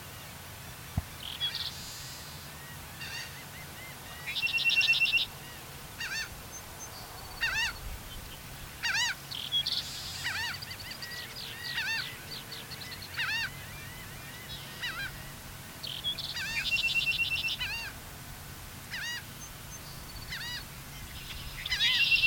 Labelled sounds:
Seaside Sparrow (Ammospiza maritima)
- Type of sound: song
- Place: South Amboy, Middlesex County, New Jersey, United States
- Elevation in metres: 0
- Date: 2020-05-22 08:30
- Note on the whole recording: Raritan Bay Waterfront Park